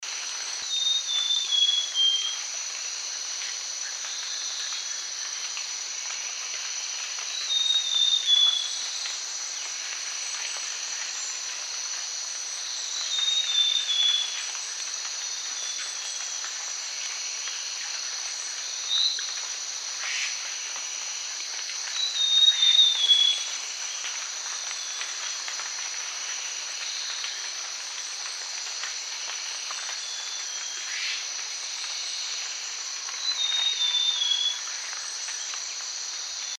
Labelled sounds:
Little Slaty Flycatcher (Ficedula basilanica)
- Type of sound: song
- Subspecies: samarensis
- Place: Trail to plateau, Samar National Park HQ, Eastern Visayas, Philippines
- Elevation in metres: 260
- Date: 2020-02-27 07:20